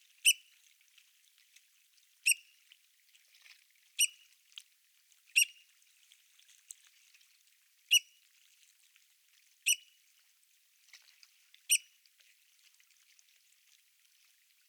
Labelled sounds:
American Oystercatcher (Haematopus palliatus)
- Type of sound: call